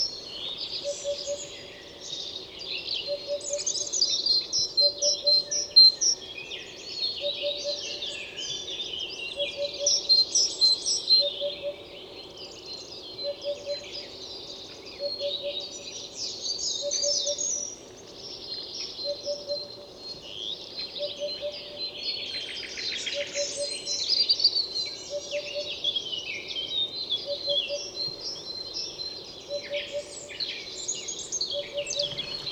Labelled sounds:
Eurasian Hoopoe (Upupa epops)
- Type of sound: song
- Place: Fontainebleau, Seine-et-Marne, Île-de-France, France
- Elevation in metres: 130
- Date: 2020-05-18 06:00